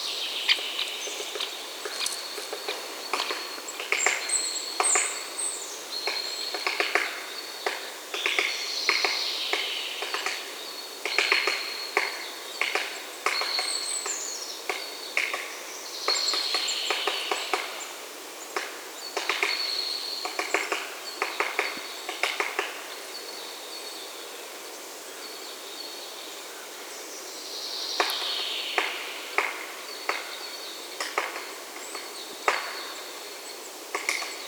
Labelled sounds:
Great Spotted Woodpecker (Dendrocopos major)
- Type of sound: call, drumming, pecking
- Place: Sobibór, włodawski, lubelskie, Poland
- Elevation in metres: 170
- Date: 2019-03-17 09:00